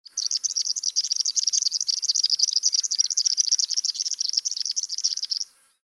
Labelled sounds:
Eastern Double-collared Sunbird (Cinnyris mediocris)
- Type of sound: song
- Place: Arusha National Park, Arusha, Tanzania
- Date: 2019-11-08 16:30